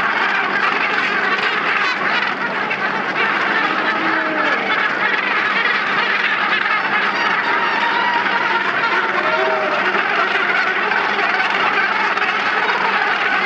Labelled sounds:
Cape Gannet (Morus capensis)
- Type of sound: colony with thousands calling